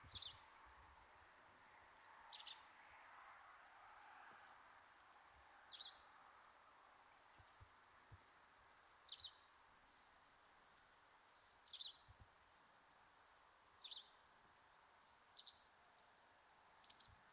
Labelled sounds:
White Wagtail (Motacilla alba)
- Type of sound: call
- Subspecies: alba
- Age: adult
- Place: Noyelles-sur-Mer, Somme, Hauts-de-France, France
- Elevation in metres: 10
- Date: 2020-11-04 17:50